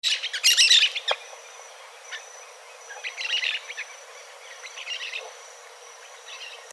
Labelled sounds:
Yellow-chevroned Parakeet (Brotogeris chiriri)
- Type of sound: call
- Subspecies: chiriri
- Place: Serra dos Caiabis, Alta Floresta - MT, Brazil
- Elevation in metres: 300
- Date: 2006-07-29 08:00
- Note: 4 birds in flight